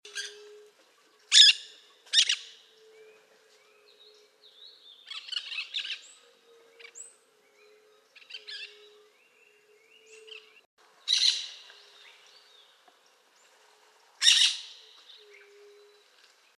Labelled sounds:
Orange-fronted Parakeet (Eupsittula canicularis)
- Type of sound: flight call
- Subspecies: clarae
- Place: Pichilingue Road, Sinaloa, Mexico
- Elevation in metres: 200
- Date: 2019-04-18 07:51
- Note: calls from pair in flight; interval shortened at 0:10.5, and another bird in flight